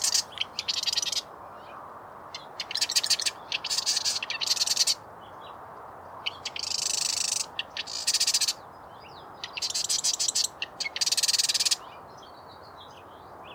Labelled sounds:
Marsh Wren (Cistothorus palustris)
- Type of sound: song
- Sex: male
- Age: adult
- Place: Ventura Settling Ponds, Ventura County, California, United States
- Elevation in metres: 10
- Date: 2021-03-03 08:00